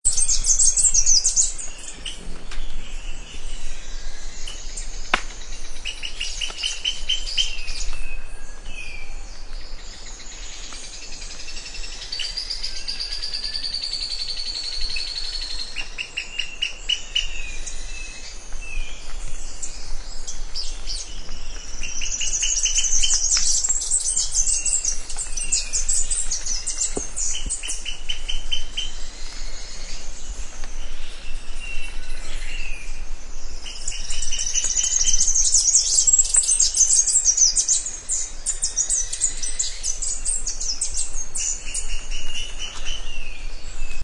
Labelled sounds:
Three-striped Warbler (Basileuterus tristriatus)
- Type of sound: song
- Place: Mindo, Pichincha, Ecuador
- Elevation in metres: 1200
- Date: 2011-04-18 06:10
- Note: up a hillside from road leading out of Mindo